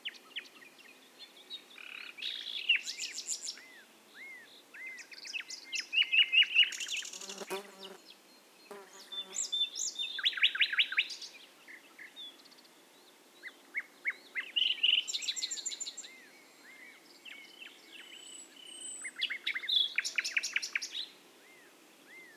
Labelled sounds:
Common Nightingale (Luscinia megarhynchos)
- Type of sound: song